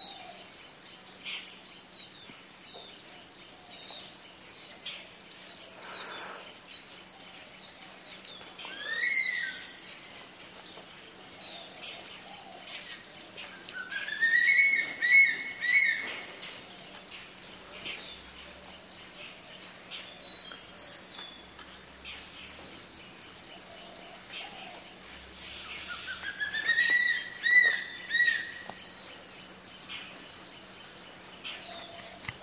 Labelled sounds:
Crested Serpent Eagle (Spilornis cheela)
- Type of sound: call